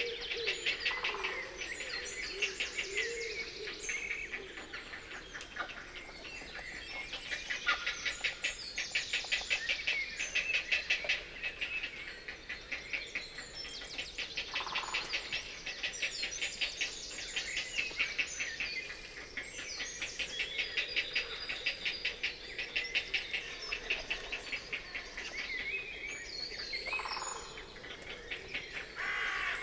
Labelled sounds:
Grey Heron (Ardea cinerea)